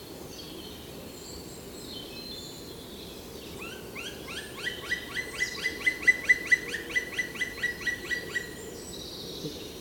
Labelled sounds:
Black Woodpecker (Dryocopus martius)
- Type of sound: song
- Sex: male
- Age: adult
- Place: Bouère, Mayenne, Pays de la Loire, France
- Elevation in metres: 70
- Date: 2021-03-30 10:00